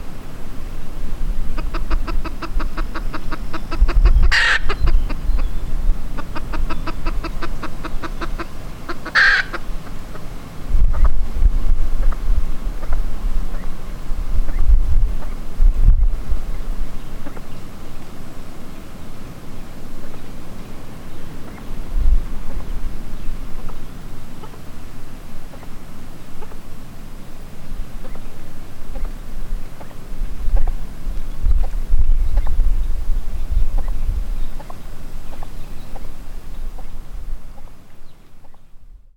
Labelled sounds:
Red Junglefowl (Gallus gallus)
- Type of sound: call